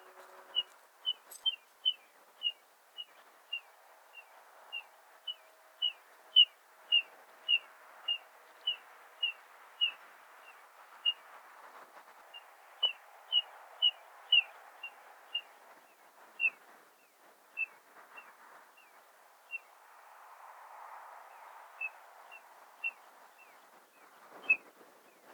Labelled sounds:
Little Ringed Plover (Charadrius dubius)
- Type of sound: alarm call
- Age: adult
- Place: Gmina Stary Sącz (near Stary Sącz), nowosądecki, Małopolskie, Poland
- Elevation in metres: 300
- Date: 2021-04-11 09:30